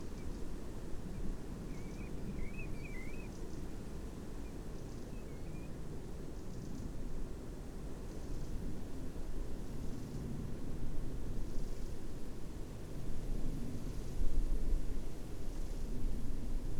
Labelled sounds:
European Golden Plover (Pluvialis apricaria)
- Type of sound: call, flight call
- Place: Ryedale District (near West Heslerton), North Yorkshire, England, United Kingdom
- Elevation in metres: 160
- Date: 2016-10-05 07:36